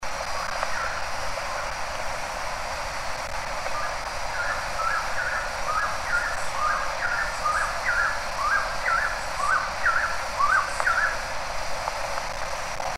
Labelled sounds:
Chestnut Wood Quail (Odontophorus hyperythrus)
- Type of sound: song
- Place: Reserva La Forzosa (Vereda Roble arriba), Anori, Antioquia, Colombia
- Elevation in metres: 1800
- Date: 2000-06-03 12:29